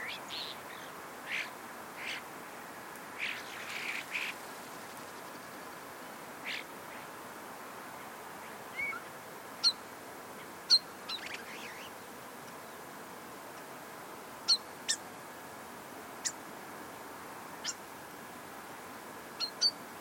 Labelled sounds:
Common Starling (Sturnus vulgaris)
- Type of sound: song